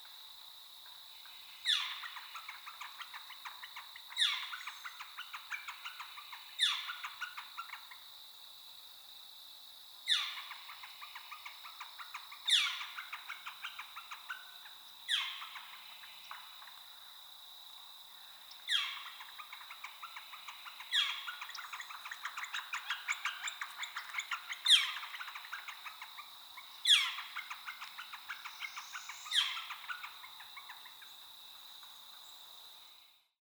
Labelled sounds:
Northern Flicker (Colaptes auratus)
- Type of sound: call